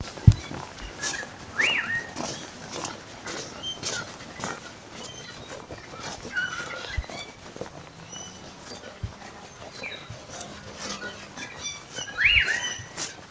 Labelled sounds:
Noisy Friarbird (Philemon corniculatus)
- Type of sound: song
- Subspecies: monachus
- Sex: male
- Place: Faulconbridge, Blue Mountains City Council, New South Wales, Australia
- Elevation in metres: 480
- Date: 2018-11-17 11:32
- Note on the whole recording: Silenced some bits. I was on the ground, it was in a maple? tree near the street in a front yard, although I didn't see it amongst the foliage